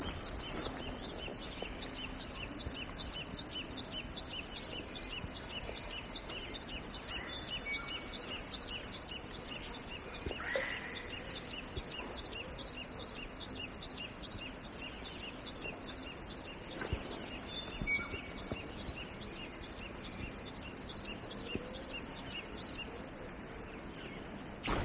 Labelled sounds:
Green-backed Gerygone (Gerygone chloronota)
- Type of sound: song
- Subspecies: chloronota
- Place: East Levee, Freeport, Papua, Indonesia
- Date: 2002-04-09 11:00